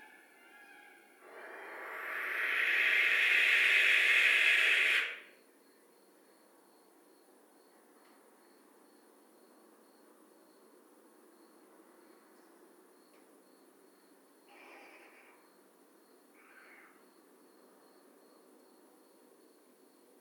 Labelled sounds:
Western Barn Owl (Tyto alba)
- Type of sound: call